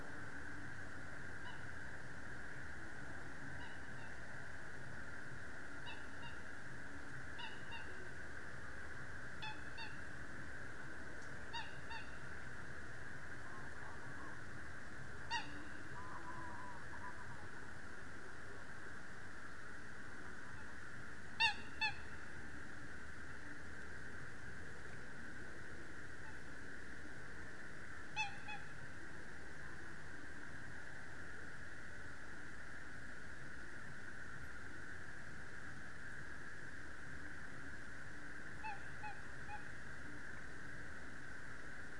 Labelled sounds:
Eurasian Coot (Fulica atra)
- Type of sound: nocturnal flight call
- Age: adult
- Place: Wellerlooi, Bergen, Limburg, Netherlands
- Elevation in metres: 20
- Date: 2023-04-29 21:46